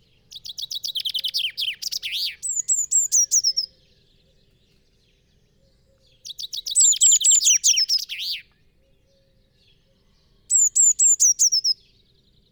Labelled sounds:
Eurasian Blue Tit (Cyanistes caeruleus)
- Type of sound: song